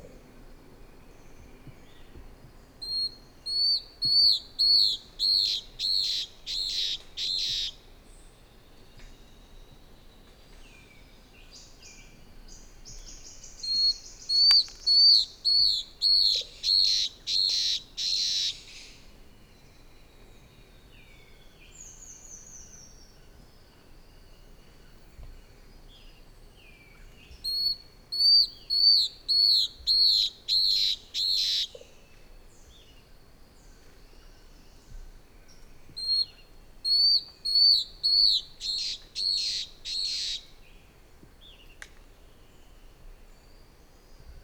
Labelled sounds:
Scaled Antbird (Drymophila squamata)
- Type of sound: song
- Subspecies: squamata
- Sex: male
- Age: adult
- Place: Iguaí, Bahia, Brazil
- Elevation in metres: 950
- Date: 2023-10-19 05:59